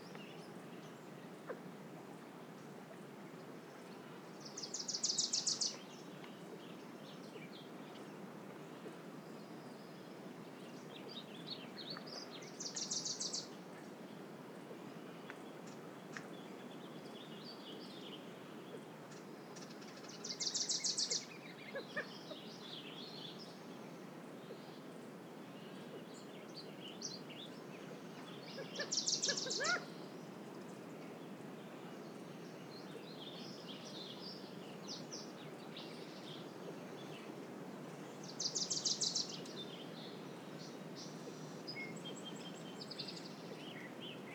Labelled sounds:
California Quail (Callipepla californica)